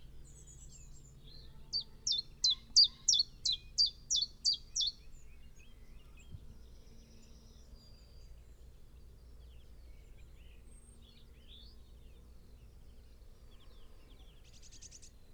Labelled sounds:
Common Chiffchaff (Phylloscopus collybita)
- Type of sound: song
- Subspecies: collybita
- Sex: male
- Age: adult
- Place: Ryedale District (near West Lutton), North Yorkshire, England, United Kingdom
- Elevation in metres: 80
- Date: 2023-04-08 07:56